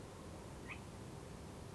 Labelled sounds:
Spotted Crake (Porzana porzana)
- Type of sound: nocturnal flight call
- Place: Dalfsen, Pleijendal (near Dalfsen), Dalfsen, Overijssel, Netherlands
- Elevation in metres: 10
- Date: 2019-05-03 02:50